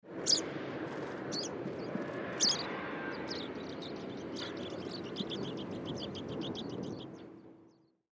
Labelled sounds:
Berthelot's Pipit (Anthus berthelotii)
- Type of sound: call
- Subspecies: berthelotii
- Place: Ponta do Rosto, Madeira, Portugal
- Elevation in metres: 20
- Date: 2011-09-02 09:47